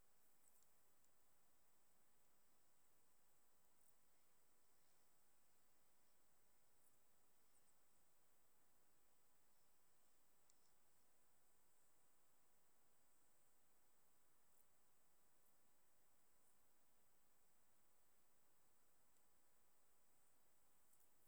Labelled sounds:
Stal's Saddle Bush-cricket (Lluciapomaresius stalii)
- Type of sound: calling song